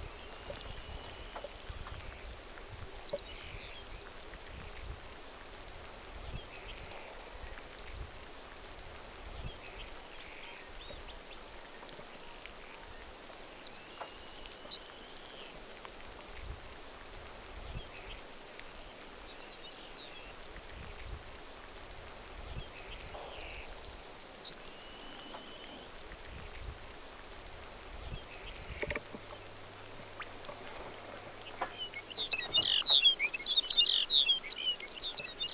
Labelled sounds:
Savannah Sparrow (Passerculus sandwichensis)
- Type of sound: song